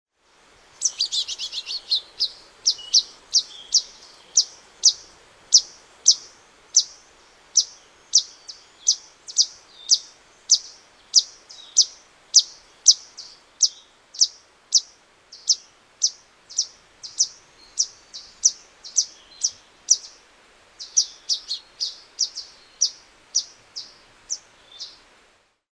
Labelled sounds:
Swainson's Warbler (Limnothlypis swainsonii)
- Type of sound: call, agitated calls
- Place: Millroy Grose Road, Fayette Co., West Virginia, United States
- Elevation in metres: 532
- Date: 2010-05-05 7:30